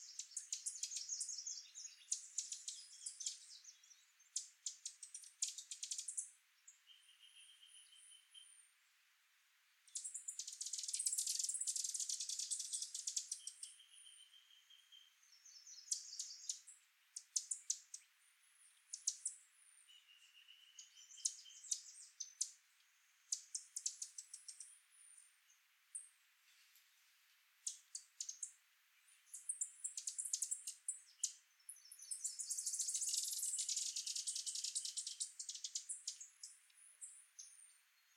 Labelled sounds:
Ashy-throated Bush Tanager (Chlorospingus canigularis)
- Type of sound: song
- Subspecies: conspicillatus
- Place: Mindo (near San Carlos), Cantón San Miguel de Los Bancos, Pichincha, Ecuador
- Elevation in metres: 1400
- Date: 2023-08-13 11:00
- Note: a pair approached speaker, and one or two others sneaking around (family group?); most of the recorded vocalizations appeared to come from just one or two of the pair